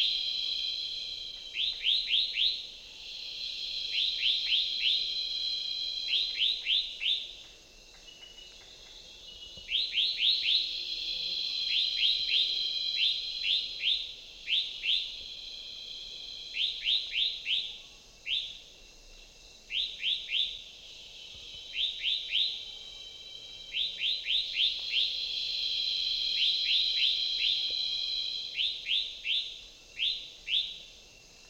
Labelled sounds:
Fraser's Rufous Thrush (Stizorhina fraseri)